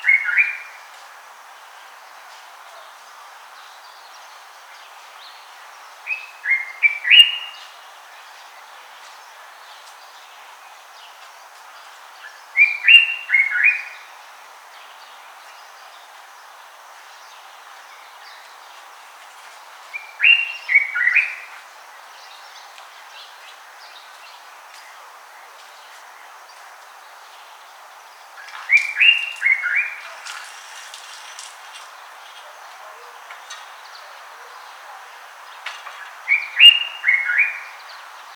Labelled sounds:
Dark-capped Bulbul (Pycnonotus tricolor)
- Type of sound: song